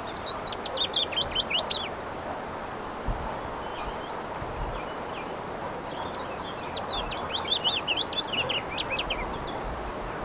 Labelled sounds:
Willow Warbler (Phylloscopus trochilus)
- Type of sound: song